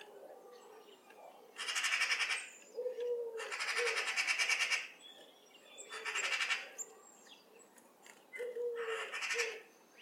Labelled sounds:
Eurasian Magpie (Pica pica)
- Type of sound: call